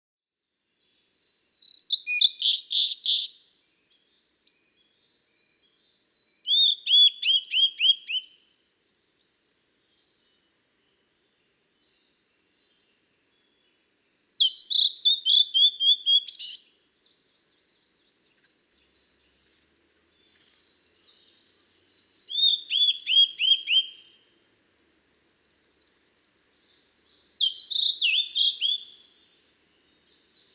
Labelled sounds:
Blue-and-white Flycatcher (Cyanoptila cyanomelana)
- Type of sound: song
- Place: Mount Fuji east side, Japan
- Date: 2015-05-20 9:00